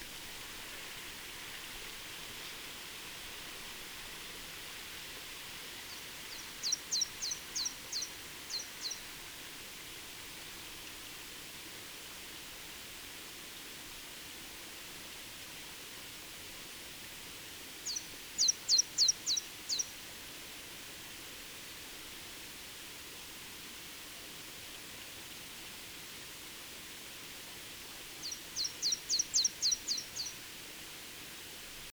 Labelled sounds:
Water Pipit (Anthus spinoletta)